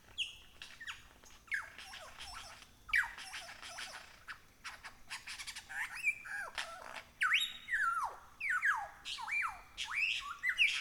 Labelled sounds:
Superb Lyrebird (Menura novaehollandiae)